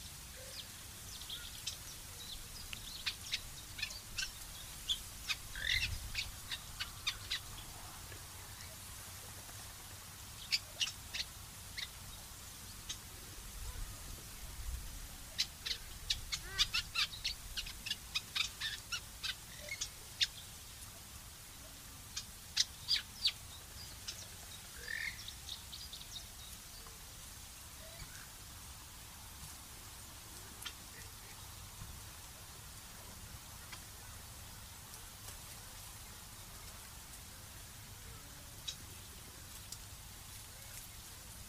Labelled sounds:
African Reed Warbler (Acrocephalus baeticatus)